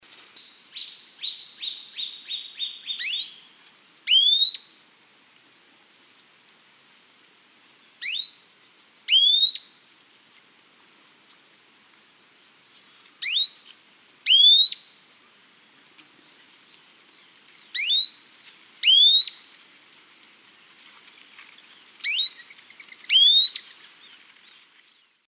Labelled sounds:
Ochre-cheeked Spinetail (Synallaxis scutata)
- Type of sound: Song
- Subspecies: scutata
- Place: Road to Remanso, Lençóis, Chapada Diamantina, BA, Brazil
- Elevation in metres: 400
- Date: 2001-11-22 09:29